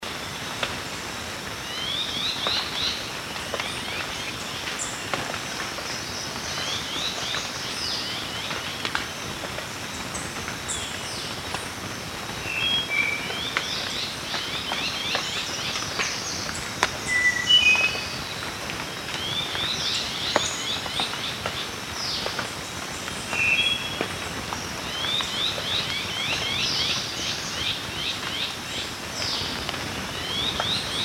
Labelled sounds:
Tawny-crowned Greenlet (Tunchiornis ochraceiceps)
- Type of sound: call
- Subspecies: ferrugineifrons
- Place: Napo: Napo Galeras, Ecuador
- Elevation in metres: 1175
- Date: 2005-04-05 17:10